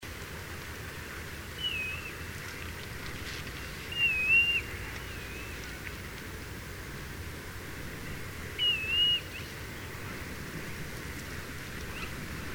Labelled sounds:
Grey Plover (Pluvialis squatarola)
- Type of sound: flight call
- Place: Delta de l'Ebre, El Montsià, Catalonia, Spain
- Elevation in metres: 0
- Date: 2019-02-08 13:00